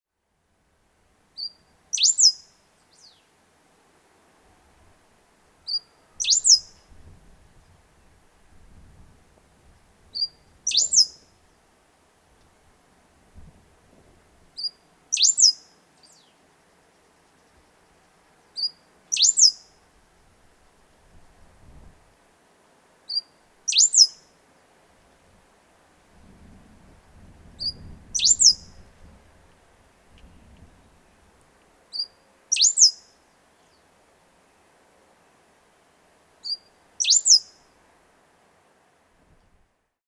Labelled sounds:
Serra Finch (Embernagra longicauda)
- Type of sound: canto
- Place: Morro do Pai Inácio, Brazil
- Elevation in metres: 950
- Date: 2018-03-27 07:05